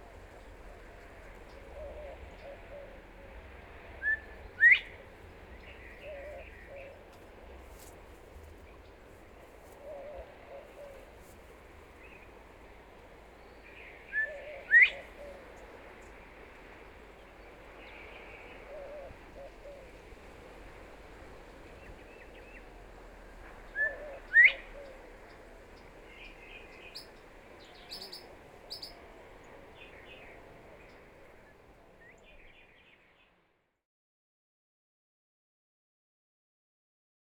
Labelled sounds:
Yucatan Bobwhite (Colinus nigrogularis)
- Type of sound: song